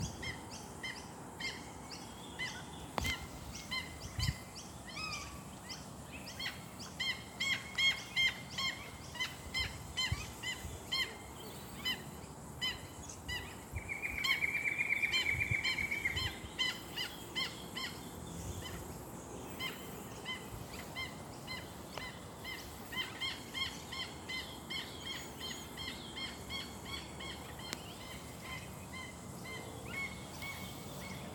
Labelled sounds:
Noisy Friarbird (Philemon corniculatus)
- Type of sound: call
- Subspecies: monachus
- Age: adult
- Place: Aspley, Brisbane City, Queensland, Australia
- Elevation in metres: 30
- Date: 2019-11-21 06:51
- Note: adult foraging for food and feeding an immature bird (fully fledged and free flying); the immature was not begging, but rather the adult was doing all the vocalisation